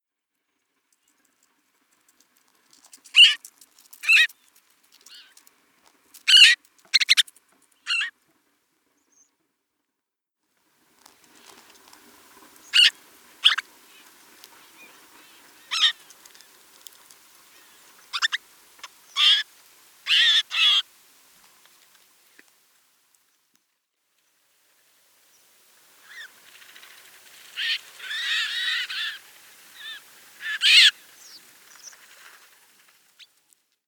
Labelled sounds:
White-winged Snowfinch (Montifringilla nivalis)
- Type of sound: call
- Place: Bocca di Selva, Lessinia, Verona, Veneto, Italy
- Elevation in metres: 1600
- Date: 2017-02-11 08:00